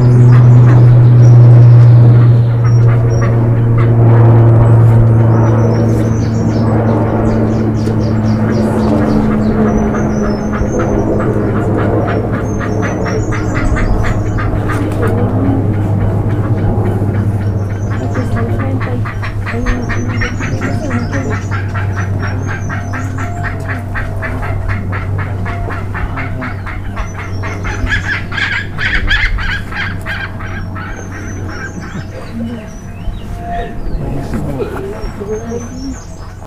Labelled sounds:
Andean Guan (Penelope montagnii)
- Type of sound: song